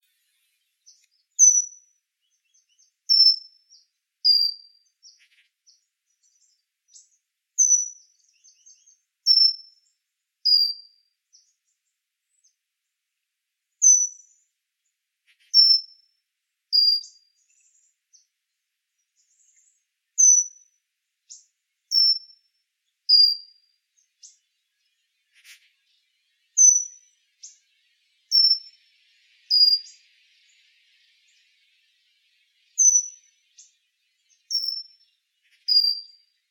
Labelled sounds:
Pygmy Cupwing (Pnoepyga pusilla)
- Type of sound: song
- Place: Doi Inthanon National Park, Chiang Mai, Thailand
- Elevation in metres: 1600
- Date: 2015-02-23 08:30